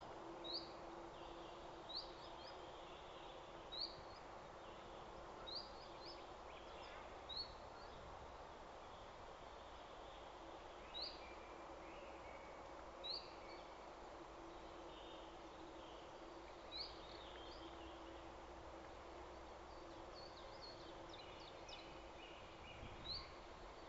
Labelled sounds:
Common Chiffchaff (Phylloscopus collybita)
- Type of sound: call
- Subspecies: abietinus
- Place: Urzhumka, Zvenigovsky District, Mari El Republic, Russian Federation
- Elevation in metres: 60
- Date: 2013-05-09 10:00